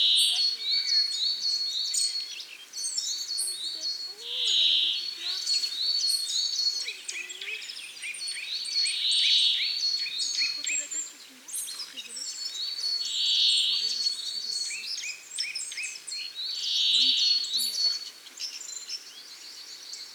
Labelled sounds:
Dark-sided Flycatcher (Muscicapa sibirica)
- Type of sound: call